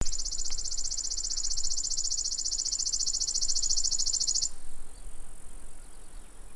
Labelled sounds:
Chipping Sparrow (Spizella passerina)
- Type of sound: song
- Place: Antelope Valley, Sierra County, California, United States
- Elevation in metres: 1500
- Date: 2012-06-21 09:20
- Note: Short excerpt of natural song. All recordings from 21 Jun 2012 were made with a 26" Teilinga parabolic mic on loan from the ML (my first time using such a mic). Habitat is semi-arid montane woodland